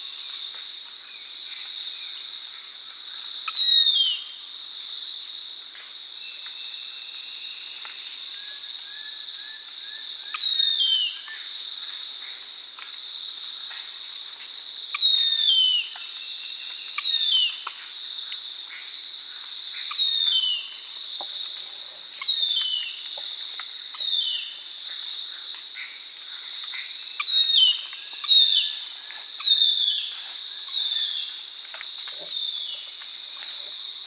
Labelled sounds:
White-browed Hawk (Leucopternis kuhli)
- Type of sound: call